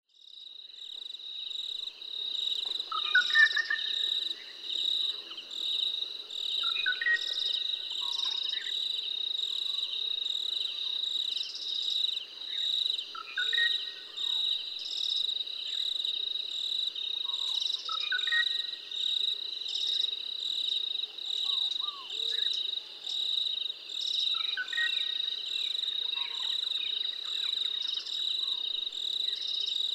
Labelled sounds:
Rufous Treepie (Dendrocitta vagabunda)
- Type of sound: call
- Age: adult
- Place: gir national park, India
- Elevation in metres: 260
- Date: 2007-03-05 06:45
- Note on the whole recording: background, unknown cricket